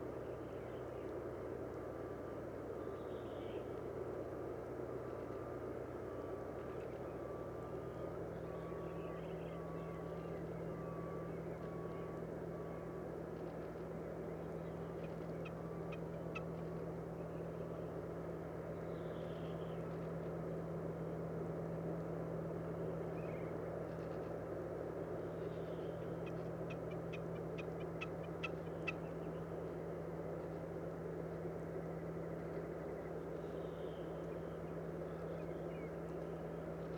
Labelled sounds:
Common Snipe (Gallinago gallinago)